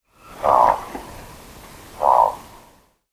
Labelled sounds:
Black-throated Loon (Gavia arctica)
- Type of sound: alarm call
- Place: Appuljärvi, Vehmaa, Vakka-Suomi, Finland
- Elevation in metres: 30
- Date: 2005-07-02 07:00